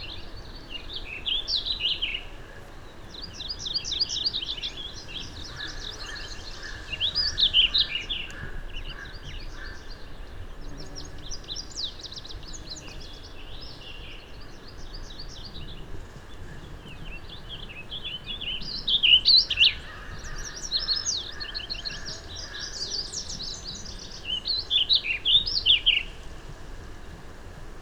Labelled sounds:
Warbling Vireo (Vireo gilvus)
- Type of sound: song